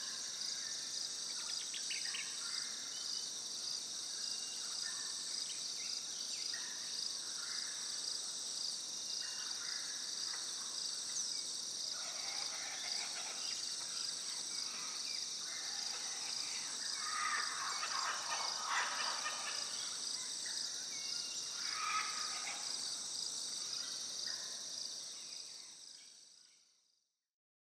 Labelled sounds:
Laughing Kookaburra (Dacelo novaeguineae)